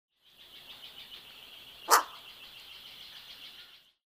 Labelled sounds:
Yellow-crowned Night Heron (Nyctanassa violacea)
- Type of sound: call
- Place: Imperial Beach Sports Park, San Diego County, California, United States
- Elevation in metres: 10
- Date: 2019-07-14 07:39
- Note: immature, begging in background